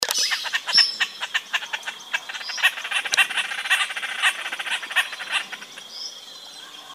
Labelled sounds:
Henna-capped Foliage-gleaner (Clibanornis rectirostris)
- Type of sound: song
- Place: Dores de Guanhães, Minas Gerais, Brazil
- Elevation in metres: 480
- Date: 2010-07-20 06:38
- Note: A couple in riparian thickets, left margin of the Rio Guanhães